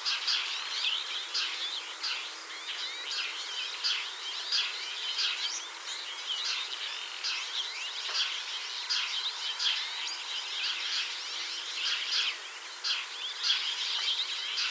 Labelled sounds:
Twite (Linaria flavirostris)